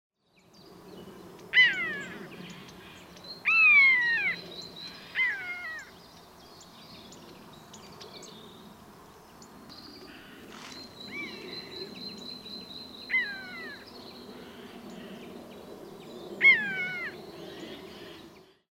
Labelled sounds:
Common Buzzard (Buteo buteo)
- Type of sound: call
- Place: Zemst, Vlaams-Brabant, Vlaanderen, Belgium
- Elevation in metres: 10
- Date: 2019-03-22 13:30
- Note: Three birds circling above a patch of forest